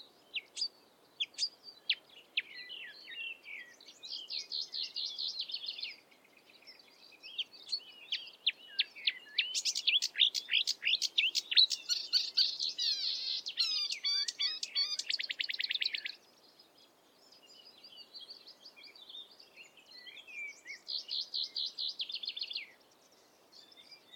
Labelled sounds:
Marsh Warbler (Acrocephalus palustris)
- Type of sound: song